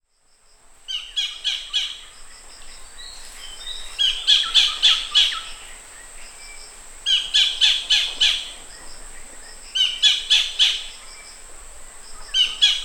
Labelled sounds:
Collared Kingfisher (Todiramphus chloris)
- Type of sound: song
- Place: Danum Oil Palm, Sabah, Borneo, Malaysia
- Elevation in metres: 300